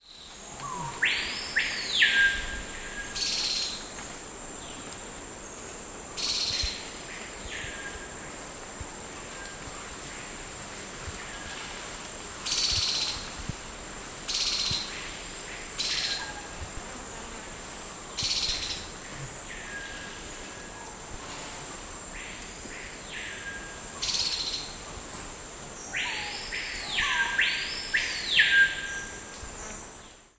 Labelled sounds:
Ferruginous-backed Antbird (Myrmoderus ferrugineus)
- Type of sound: call
- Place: Rio Grande forest reserve, Bolívar, Venezuela
- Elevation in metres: 160
- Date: 2008-01-22 00:00